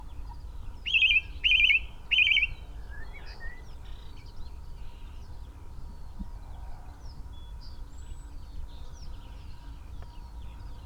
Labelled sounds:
Song Thrush (Turdus philomelos)
- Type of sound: song
- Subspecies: clarkei
- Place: Ryedale District, (near Helperthorpe), North Yorkshire, England, United Kingdom
- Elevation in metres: 90
- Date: 2021-05-19 06:55